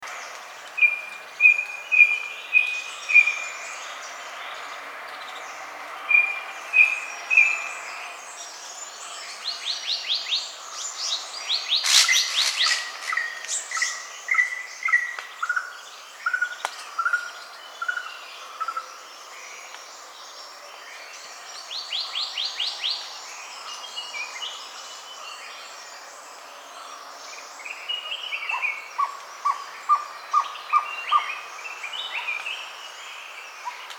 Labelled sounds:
Greater Racket-tailed Drongo (Dicrurus paradiseus)
- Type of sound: song
- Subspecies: paradiseus
- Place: Thattekad Bird Sanctuary--Urulanthanni, Idukki County, Kerala, India
- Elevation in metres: 60
- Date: 2016-02-03 08:20